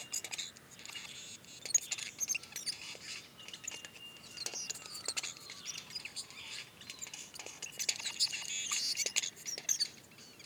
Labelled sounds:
Regent Bowerbird (Sericulus chrysocephalus)